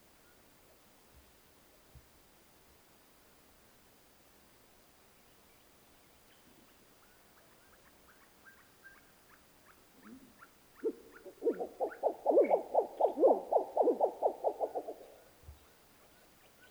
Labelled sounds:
Ferruginous Pygmy Owl (Glaucidium brasilianum)
- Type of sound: call